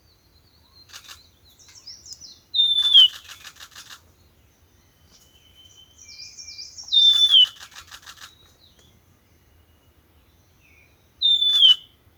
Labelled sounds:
White-throated Wren-Babbler (Napothera pasquieri)
- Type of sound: call
- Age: adult
- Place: Nam Cang, Sa Pa, Lao Cai, Vietnam
- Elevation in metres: 2300
- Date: 2023-03-25 12:36